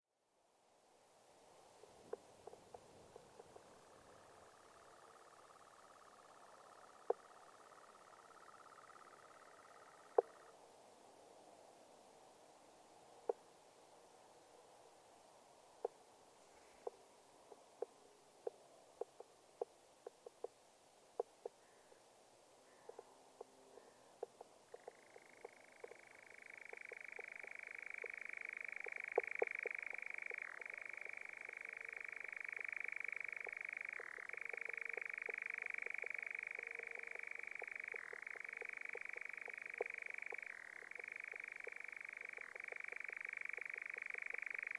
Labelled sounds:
European Nightjar (Caprimulgus europaeus)
- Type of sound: song
- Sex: male
- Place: Puttenham Common, United Kingdom
- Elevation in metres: 90
- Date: 2020-05-29 21:30